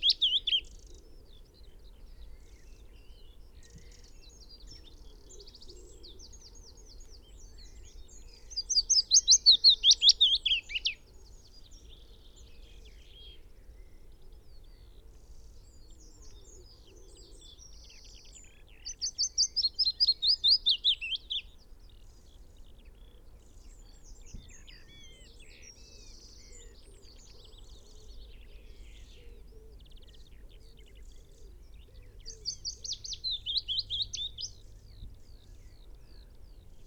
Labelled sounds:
Willow Warbler (Phylloscopus trochilus)
- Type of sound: song